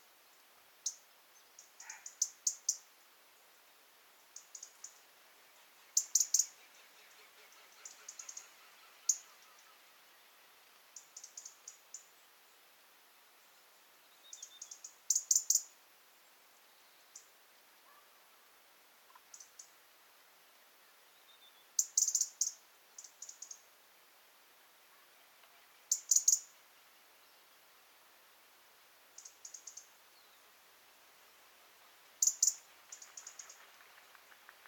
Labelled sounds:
European Robin (Erithacus rubecula)
- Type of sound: call